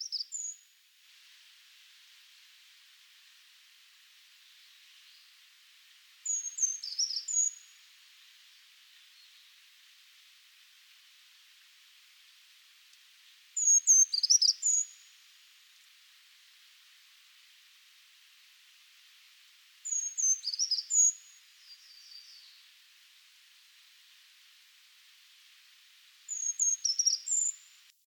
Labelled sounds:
Brown Creeper (Certhia americana)